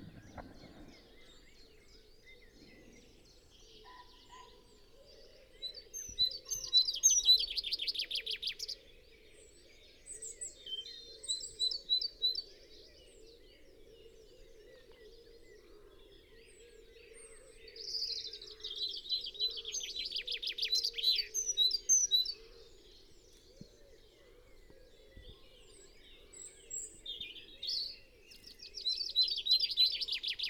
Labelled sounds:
Great Tit (Parus major)
- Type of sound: call